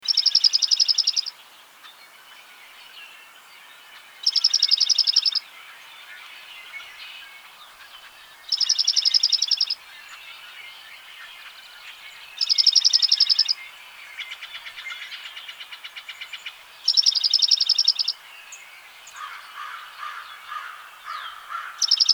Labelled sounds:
Dark-eyed Junco (Junco hyemalis)
- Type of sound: call
- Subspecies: caniceps
- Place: Moose Visitor Center, Jackson Co., Colorado, United States
- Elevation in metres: 2800
- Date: 2015-04-24 13:33